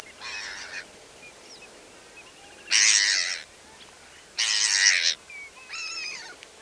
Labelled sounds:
Black-headed Gull (Chroicocephalus ridibundus)
- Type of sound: flight call
- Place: Leuchtturm - Westerhever (near Westerhever), Schleswig-Holstein, Germany
- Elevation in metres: 0
- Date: 2023-08-21 15:30